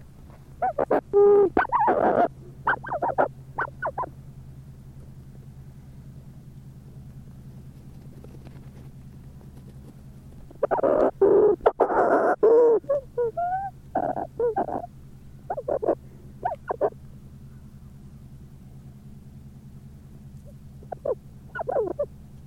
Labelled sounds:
Manx Shearwater (Puffinus puffinus)
- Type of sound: call